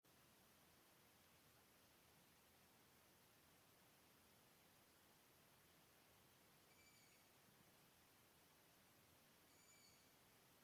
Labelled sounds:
Long-eared Owl (Asio otus)
- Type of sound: begging call
- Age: juvenile
- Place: Great Britain (near Guthrie), Angus Council, Scotland, United Kingdom
- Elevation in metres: 110
- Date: 2020-06-01 23:00